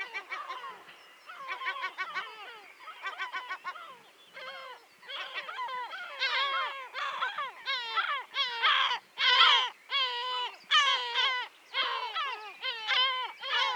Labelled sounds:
Yellow-legged Gull (Larus michahellis)